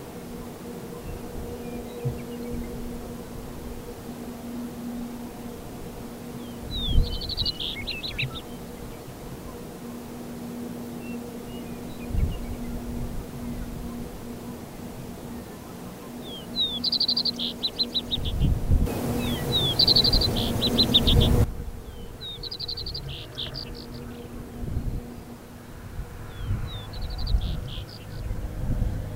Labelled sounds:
Vesper Sparrow (Pooecetes gramineus)
- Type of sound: song